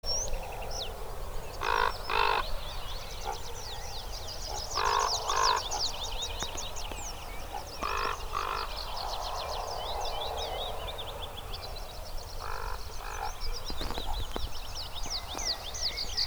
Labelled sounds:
Northern Raven (Corvus corax)
- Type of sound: call
- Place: Laishevskiy rayon, Respublika Tatarstan, Russian Federation
- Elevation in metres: 130
- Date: 2016-05-02 04:30